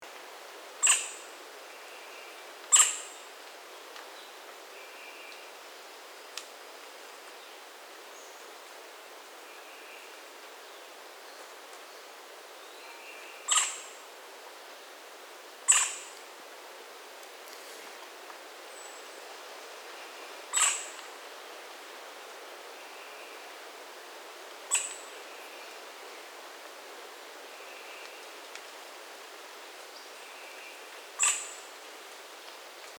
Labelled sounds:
Crimson-crested Woodpecker (Campephilus melanoleucos)
- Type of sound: call
- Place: Pipeline Road, Colon, Panama
- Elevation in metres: 50
- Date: 2009-03-19 08:15